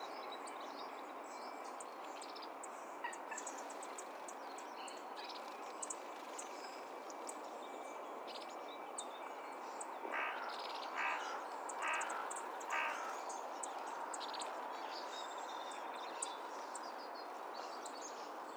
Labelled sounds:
Cirl Bunting (Emberiza cirlus)
- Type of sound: call, flight call
- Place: Marais de Mousterlin, France
- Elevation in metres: 10
- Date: 2023-12-15 09:30
- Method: in the hand
- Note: wintering group